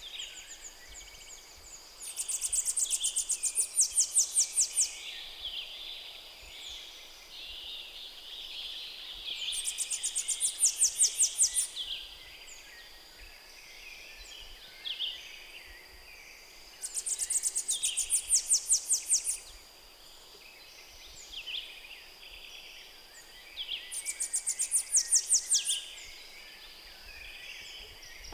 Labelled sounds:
Bananaquit (Coereba flaveola)
- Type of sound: song